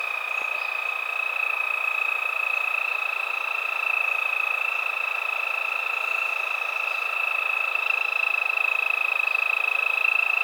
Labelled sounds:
Spillmann's Tapaculo (Scytalopus spillmanni)
- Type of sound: song
- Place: Ibague, Tolima, Corregimiento de Juntas, Reserva Forestal El Palmar, Colombia
- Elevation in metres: 2600
- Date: 2020-08-18 09:30
- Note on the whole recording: One ind. of the couple of XC583491